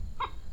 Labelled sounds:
Common Gallinule (Gallinula galeata)
- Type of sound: call
- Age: adult
- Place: Departamento Colón, Entre Ríos, Argentina
- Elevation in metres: 10
- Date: 2020-05-09 10:00